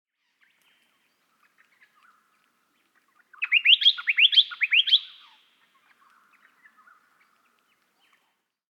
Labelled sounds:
White-plumed Honeyeater (Ptilotula penicillata)
- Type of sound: song
- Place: The Pilliga, New South Wales, Australia
- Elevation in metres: 320
- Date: 2020-06-27 08:00